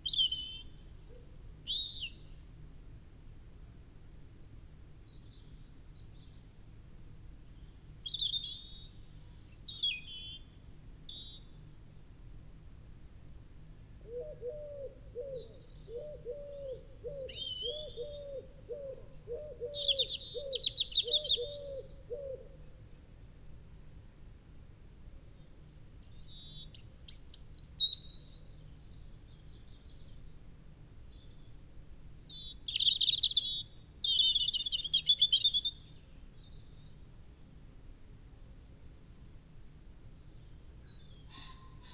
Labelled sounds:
European Robin (Erithacus rubecula)
- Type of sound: song